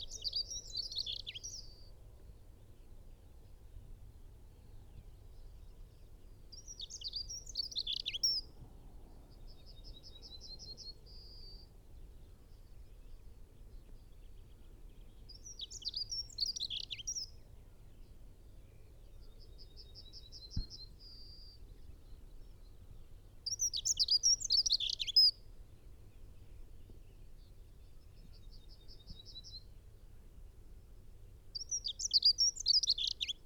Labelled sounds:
Dunnock (Prunella modularis)
- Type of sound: song
- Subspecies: occidentalis
- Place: Ryedale District (near West Lutton), North Yorkshire, England, United Kingdom
- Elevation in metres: 90
- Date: 2018-03-11 07:36